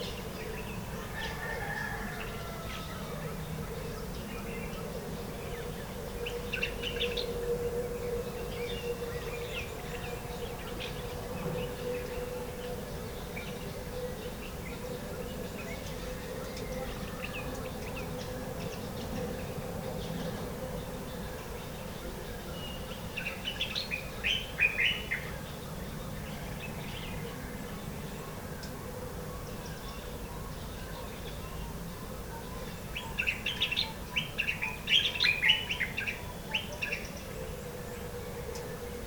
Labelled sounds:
Common Bulbul (Pycnonotus barbatus)